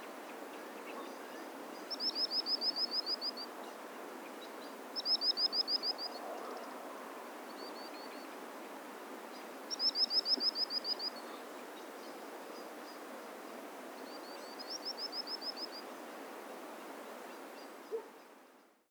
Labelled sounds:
Common Sandpiper (Actitis hypoleucos)